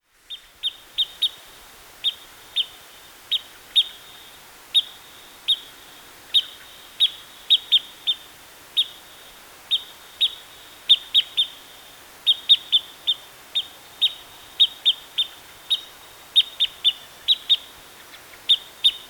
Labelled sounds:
Parrot Crossbill (Loxia pytyopsittacus)
- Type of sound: flight call
- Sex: male
- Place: Myckelmyra, Falun, Sweden
- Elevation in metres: 200
- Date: 2019-10-13 18:00
- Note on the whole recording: One single crossbill perched in a pine. Call type N21 acc. to Rochefort, Martin (2019) "Crossbill call types in the western Paleartic". Zoom H1 internal microphone